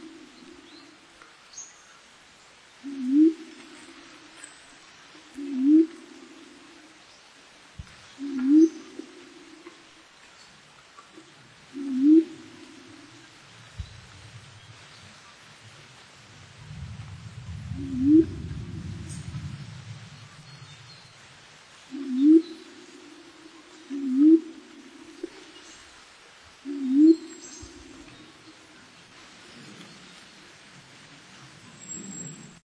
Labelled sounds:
Red-eared Fruit Dove (Ptilinopus fischeri)
- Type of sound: call